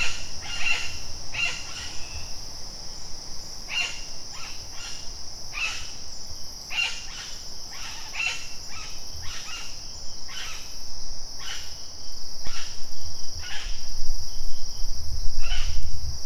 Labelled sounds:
Blue-naped Parrot (Tanygnathus lucionensis)
- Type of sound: call
- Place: Calatrava, Romblon, MIMAROPA, Philippines
- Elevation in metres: 380
- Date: 2024-02-14 15:30